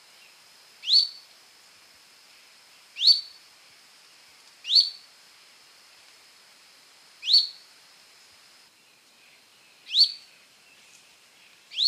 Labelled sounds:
Yellow-olive Flatbill (Tolmomyias sulphurescens)
- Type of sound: call